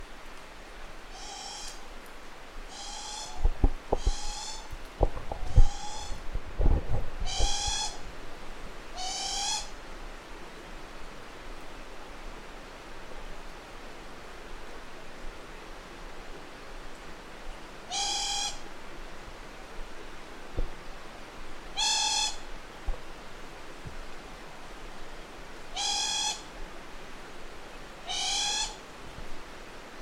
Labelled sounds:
Morepork (Ninox novaeseelandiae)
- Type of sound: call
- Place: Paringa, Westland District, West Coast, New Zealand
- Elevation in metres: 30
- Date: 2018-01-24 23:00